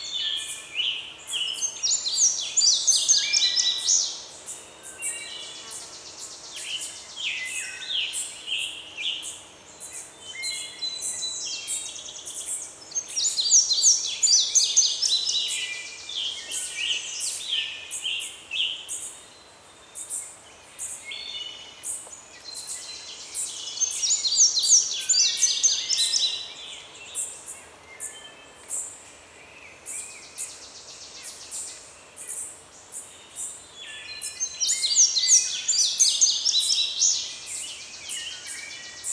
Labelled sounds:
Indigo Bunting (Passerina cyanea)
- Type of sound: song